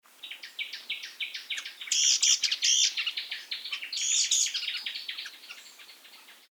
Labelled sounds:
Red-tailed Vanga (Calicalicus madagascariensis)
- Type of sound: call
- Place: Iaroka Forest, Moramanga District, Toamasina Province, Madagascar
- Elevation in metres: 1100
- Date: 2019-08-26